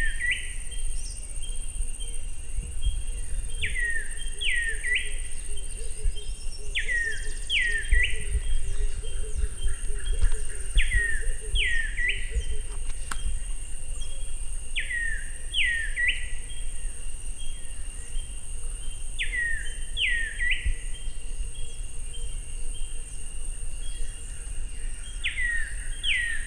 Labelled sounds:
African Emerald Cuckoo (Chrysococcyx cupreus)
- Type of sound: song